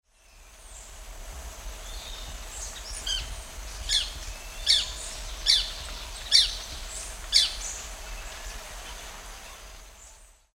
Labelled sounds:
Red-rumped Woodpecker (Veniliornis kirkii)
- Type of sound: call
- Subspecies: cecilii
- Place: Esmeraldas: La Pampa near Cayapas-Mataje Ecological Reserve, Ecuador
- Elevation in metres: 5
- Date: 1999-12-16